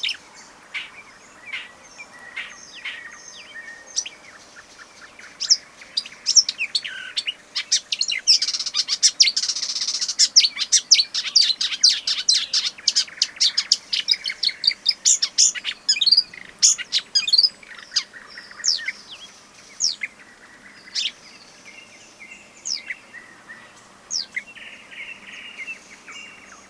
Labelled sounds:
Marsh Warbler (Acrocephalus palustris)
- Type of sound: song